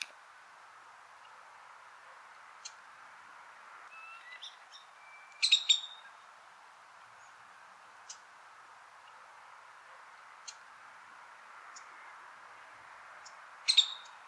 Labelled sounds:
Virginia Rail (Rallus limicola)
- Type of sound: call
- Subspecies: limicola
- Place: Swan Lake, Victoria, Vancouver Island, BC, Canada
- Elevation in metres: 10
- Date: 2021-12-12 15:00